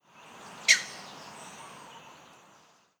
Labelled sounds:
Striated Heron (Butorides striata)
- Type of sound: flight call
- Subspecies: javanica
- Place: Etang du Gol, Saint-Louis, Reunion Island, France
- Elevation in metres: 10
- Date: 2017-09-24 09:10